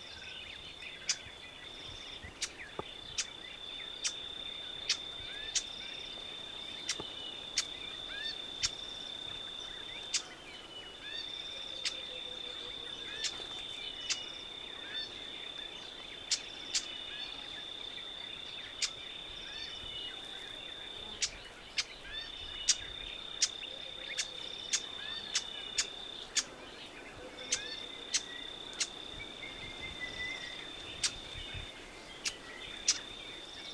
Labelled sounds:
Eurasian Reed Warbler (Acrocephalus scirpaceus)
- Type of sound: call
- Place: Samia Hills south, Busia County, Kenya
- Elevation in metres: 1250
- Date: 2020-03-02 10:30
- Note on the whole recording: ID not 100%